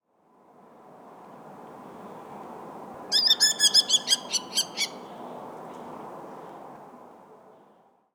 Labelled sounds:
Common Kestrel (Falco tinnunculus)
- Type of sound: call
- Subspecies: interstinctus
- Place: Tianlin Community, Shanghai, China
- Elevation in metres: 10
- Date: 2023-12-01 13:18